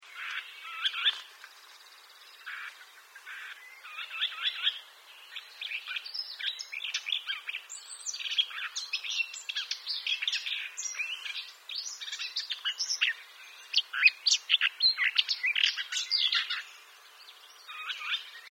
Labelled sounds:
Common Whitethroat (Curruca communis)
- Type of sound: call, song
- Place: Spain Can Jorba_PN Montserrat, Catalunya, Spain
- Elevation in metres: 500
- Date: 2013-05-01 07:16